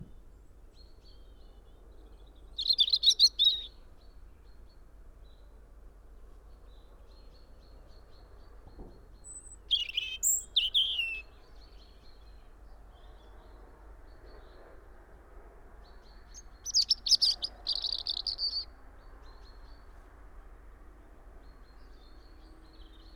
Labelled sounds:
European Robin (Erithacus rubecula)
- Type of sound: song
- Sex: male
- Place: Ryedale District (near West Lutton), North Yorkshire, England, United Kingdom
- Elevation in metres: 100
- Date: 2015-02-22 08:19
- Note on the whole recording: Robin song ... not filtered ... parabolic ... traffic noise ... bird scarers